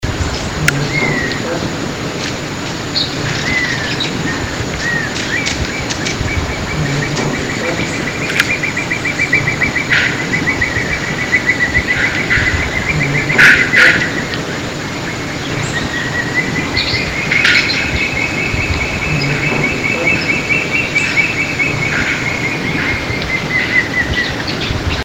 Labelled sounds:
Barred Hawk (Morphnarchus princeps)
- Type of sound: duet
- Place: Napo: 'Wildsumaco', 5 km NW of Guagua Sumaco, Ecuador
- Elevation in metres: 1500
- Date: 2022-03-13 09:43